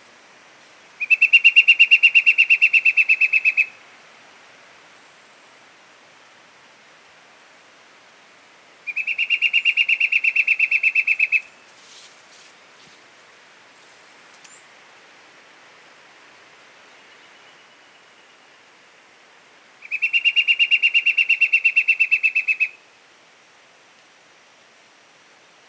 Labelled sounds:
Western Fire-eye (Pyriglena maura)